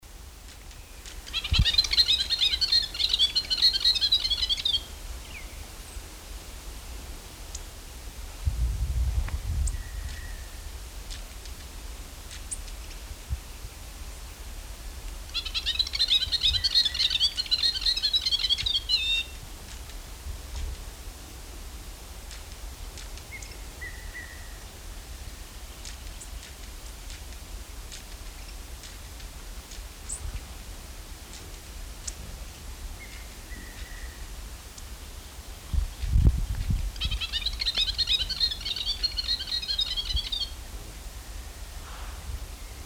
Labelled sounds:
Scarlet-bellied Mountain Tanager (Anisognathus igniventris)
- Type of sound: song
- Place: Finca Indostan, sobre Vereda La Cascada, Anzoategui, Tolima, Colombia
- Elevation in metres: 3500
- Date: 1999-08-12 07:00